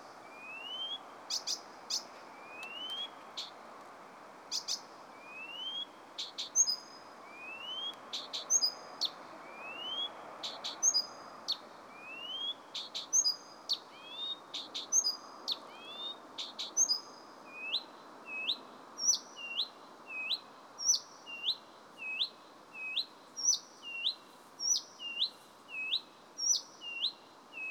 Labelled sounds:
Blyth's Reed Warbler (Acrocephalus dumetorum)
- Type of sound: song